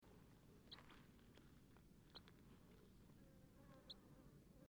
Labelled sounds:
Ortolan Bunting (Emberiza hortulana)
- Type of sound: call
- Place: Al Madinah Province, Saudi Arabia
- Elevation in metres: 40
- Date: 2018-10-05 08:00